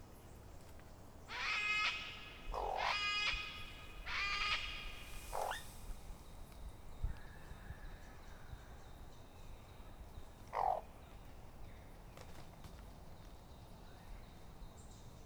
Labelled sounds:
Superb Lyrebird (Menura novaehollandiae)
- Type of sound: alarm call
- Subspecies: novaehollandiae
- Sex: female
- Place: Kallista, Yarra Ranges Shire, Victoria, Australia
- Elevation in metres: 360
- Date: 2023-04-29 17:32
- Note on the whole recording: Ten minutes before sunset, two plaintails (females and/or juvenile males) jumped into a tree to roost (3 meters above ground). One unbanded individual was jumping around, looking at me, and making the vocalizations in the recording. The other banded individual was less active. At the 01:00 mark they both jumped down to the ground then back into a tree. One made alarm calls at 01:36 and 01:45 and they flew off together deeper into the bush. Lyrebirds spend the majority of their time on the forest floor and it is rare to observe them in trees. Tree was directly trailside in a cool temperate rainforest dominated by Eucalyptus regnans and fern trees. Loud sulphur-crested cockatoos in the background. Sunset was 17:34. Recording distance was 5-10 meters from subject. When I took my phone out of my pocket to take a picture of the birds, there was a leech on the back of it sucking on the apple logo